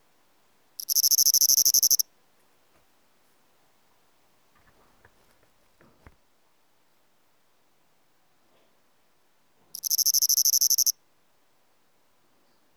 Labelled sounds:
Svercus palmetorum
- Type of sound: calling song
- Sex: male
- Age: adult
- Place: (Andalucia), NE El Rocio, along Arroyo de Palmosa, 2014-05-13 loc.2, Spain
- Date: 2014-05-14 23:33
- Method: studio recording
- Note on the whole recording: in collection